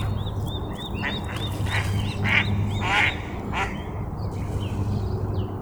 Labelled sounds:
Mallard (Anas platyrhynchos)
- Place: Hyland Lake Park Reserve - Recreation Area (near Bloomington), Hennepin County, Minnesota, United States
- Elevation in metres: 260
- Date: 2020-06-24 08:00